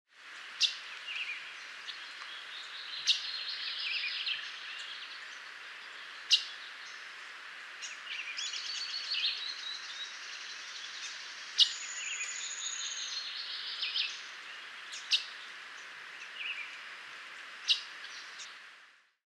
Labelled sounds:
Red Tanager (Piranga flava)
- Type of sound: call
- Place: Calilegua NP, Jujuy, Argentina
- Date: 2013-10-21 08:00